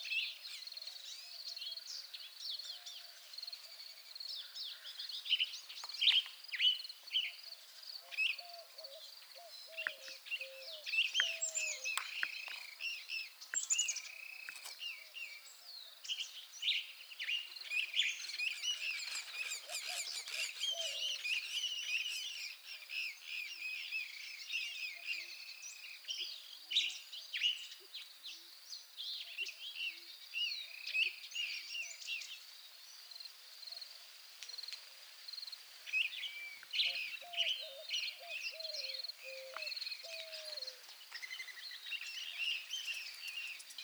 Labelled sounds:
Dusky-capped Flycatcher (Myiarchus tuberculifer)
- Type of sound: call